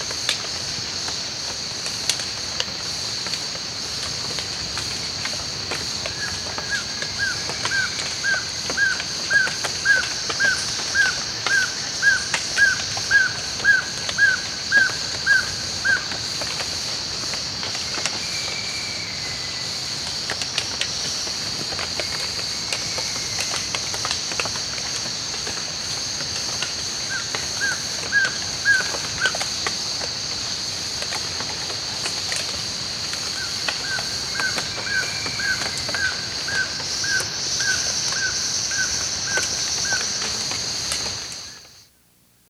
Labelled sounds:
Amazonian Trogon (Trogon ramonianus)
- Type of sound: song